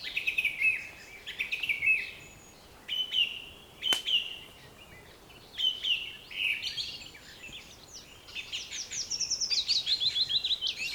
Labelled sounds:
Song Thrush (Turdus philomelos)
- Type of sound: song